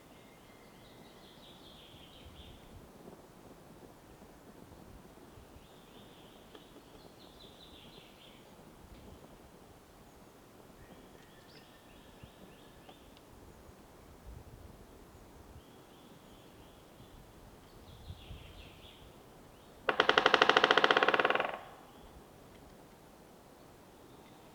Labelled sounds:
White-backed Woodpecker (Dendrocopos leucotos)
- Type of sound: drumming